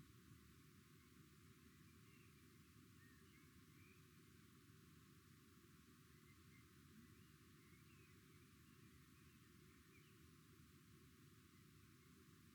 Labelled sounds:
Common Blackbird (Turdus merula)
- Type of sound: dawn song